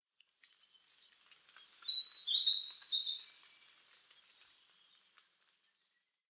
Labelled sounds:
Blue Bunting (Cyanocompsa parellina)
- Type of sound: song
- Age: adult
- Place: Tolosita, Matías Romero Avendaño Municipality, Oaxaca, Mexico
- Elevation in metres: 60
- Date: 2013-07-19 21:00
- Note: One song